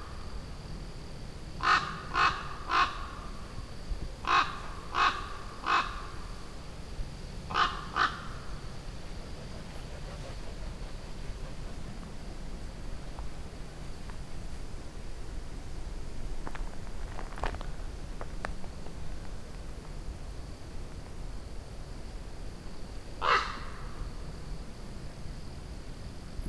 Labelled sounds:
Northern Raven (Corvus corax)
- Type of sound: call